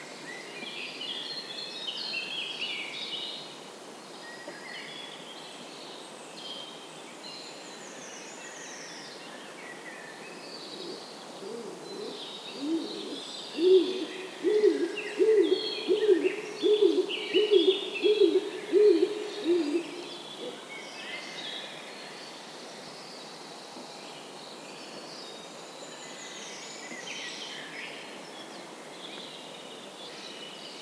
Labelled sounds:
Stock Dove (Columba oenas)
- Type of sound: song